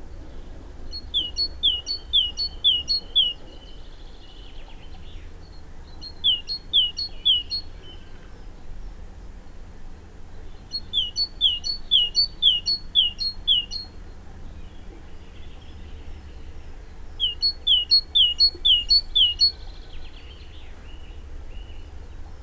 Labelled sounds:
Great Tit (Parus major)
- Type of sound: song